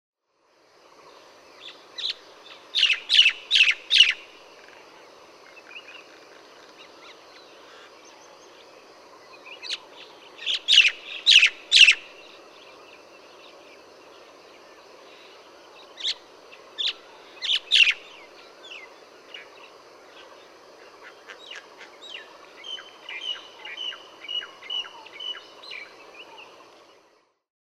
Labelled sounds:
Common Myna (Acridotheres tristis)
- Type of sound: call
- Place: Nameri area along the river, Assam, India
- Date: 2018-03-29 08:00